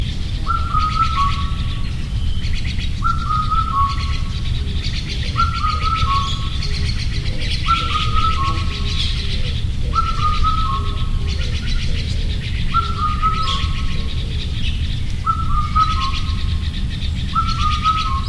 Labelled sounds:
Indian Cuckoo (Cuculus micropterus)
- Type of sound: song
- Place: Hunan province Yueyang Dong Ting Lake, China
- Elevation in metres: 30
- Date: 2010-06-21